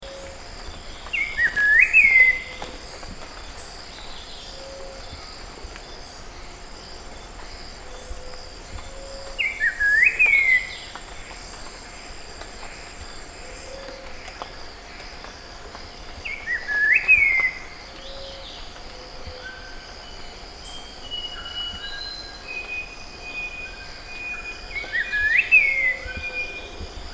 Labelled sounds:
Slate-colored Grosbeak (Saltator grossus)
- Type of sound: song
- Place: Pacajá, Pacajá, Pará, Brazil
- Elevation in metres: 110
- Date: 2015-01-28 08:00